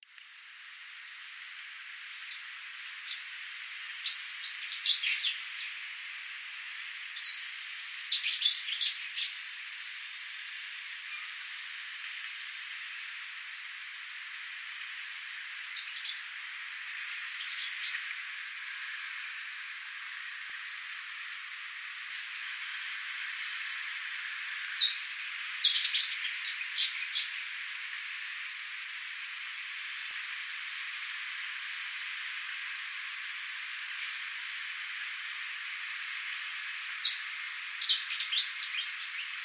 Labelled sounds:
Cetti's Warbler (Cettia cetti)
- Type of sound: song
- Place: Verbania, Provincia del Verbano-Cusio-Ossola, Piemonte, Italy
- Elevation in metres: 190
- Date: 2015-08-27 10:30